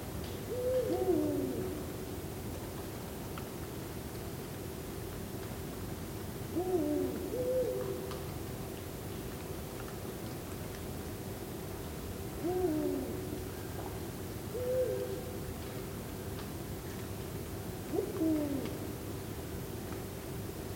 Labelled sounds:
Eurasian Eagle-Owl (Bubo bubo)
- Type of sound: song